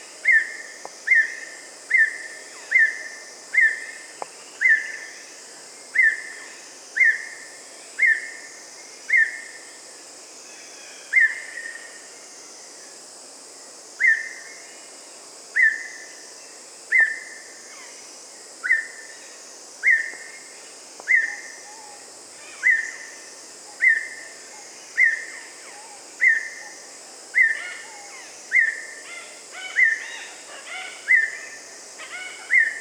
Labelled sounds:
Blue-eared Barbet (Psilopogon duvaucelii)
- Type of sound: song